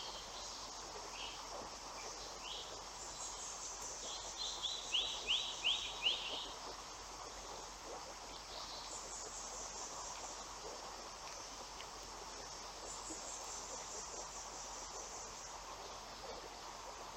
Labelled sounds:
Lesser Cuckooshrike (Lalage fimbriata)